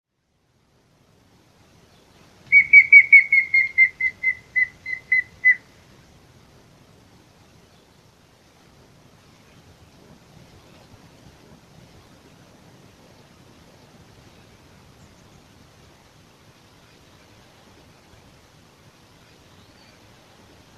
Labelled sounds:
Grey-headed Woodpecker (Picus canus)
- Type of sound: song
- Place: Galata, Dyulevo, Pazardzhik Province, Bulgaria
- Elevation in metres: 500
- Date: 2016-03-07 16:09